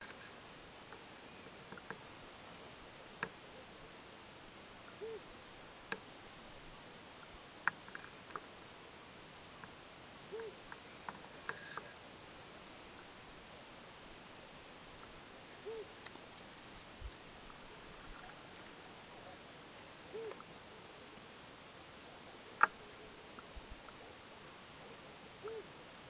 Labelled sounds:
Flammulated Owl (Psiloscops flammeolus)
- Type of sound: call, song
- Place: Todos Santos Cuchumatán, Huehuetenango, Guatemala
- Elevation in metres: 3200
- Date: 2020-02-24 20:30
- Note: Well seen and heard